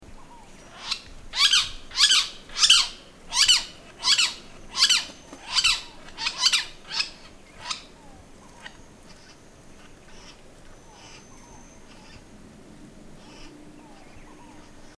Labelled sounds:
Ochre-backed Woodpecker (Celeus ochraceus)
- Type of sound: chamado
- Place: Trilha da Palmeira da Angélica, Brasileira-PI, Piauí, Brazil
- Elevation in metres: 210
- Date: 2016-04-20 07:20
- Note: remarks:3 indivíduos e um vocalizou; habitat:Cerradão; recorder:Sony PCM-M10; microphone:Sennheiser ME-066; volume setting:6.; weather:Ensolarado